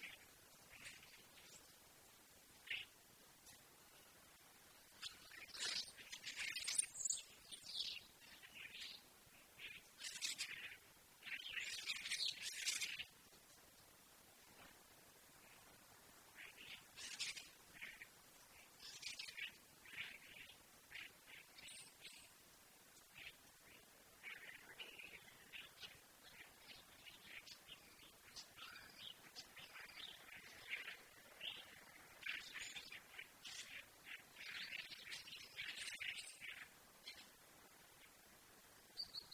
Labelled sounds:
Common Starling (Sturnus vulgaris)